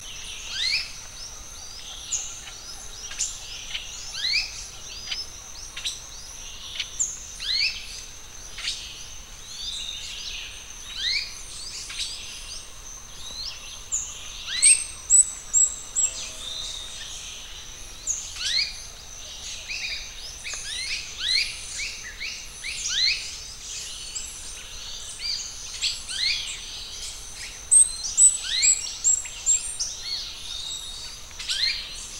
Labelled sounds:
Stripe-necked Tody-Tyrant (Hemitriccus striaticollis)